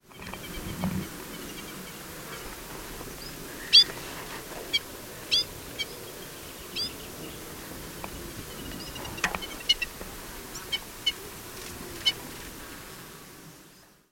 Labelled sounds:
Citril Finch (Carduelis citrinella)
- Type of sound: call, flight call
- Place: l'Alpette, massif de la Grande Chartreuse, France
- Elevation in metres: 1650